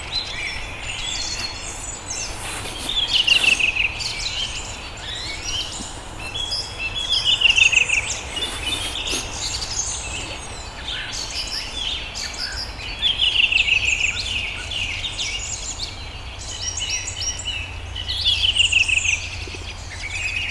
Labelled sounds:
Redwing (Turdus iliacus)
- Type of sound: song